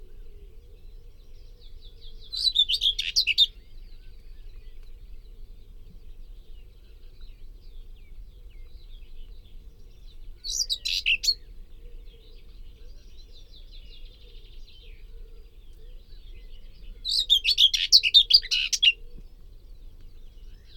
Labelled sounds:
Common Whitethroat (Curruca communis)
- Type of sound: call, flight call, song
- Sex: male
- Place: Ryedale District (near Helperthorpe), North Yorkshire, England, United Kingdom
- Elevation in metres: 80
- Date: 2009-06-21 05:30
- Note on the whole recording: Whitethroat soundscape ... not filtered ... parabolic